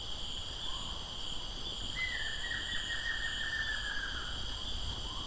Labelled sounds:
Buff-throated Woodcreeper (Xiphorhynchus guttatus)
- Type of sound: call
- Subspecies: guttatoides
- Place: Cucuy road north of Sao Gabriel da Cachoeira, Amazonas, Brazil
- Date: 2006-07-20 17:30
- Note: ID certainty 90%. (Archiv. tape 392 side B track 35 seq. A)